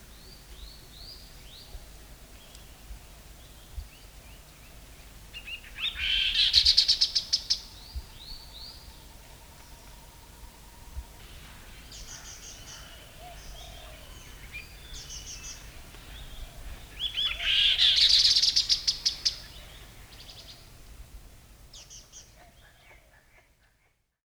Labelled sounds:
Chestnut-capped Babbler (Timalia pileata)
- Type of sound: song